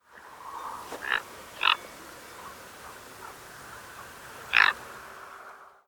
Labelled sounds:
Northern Raven (Corvus corax)
- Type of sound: flight call
- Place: Malga San Giorgio, Lessinia, Verona, Veneto, Italy
- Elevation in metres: 1500
- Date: 2012-08-14 16:30